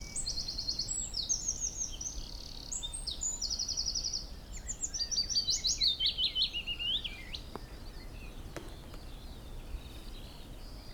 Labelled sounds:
Willow Warbler (Phylloscopus trochilus)
- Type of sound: song
- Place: Ryedale District (near West Heslerton), North Yorkshire, England, United Kingdom
- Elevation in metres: 150
- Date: 2017-05-23 07:29